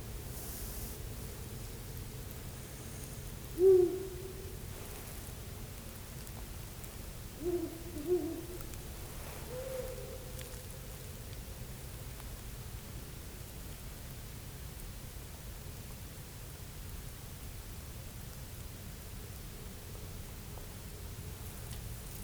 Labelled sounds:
Ural Owl (Strix uralensis)
- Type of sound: song